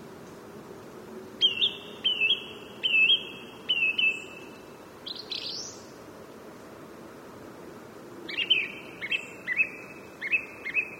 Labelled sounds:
Song Thrush (Turdus philomelos)
- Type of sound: song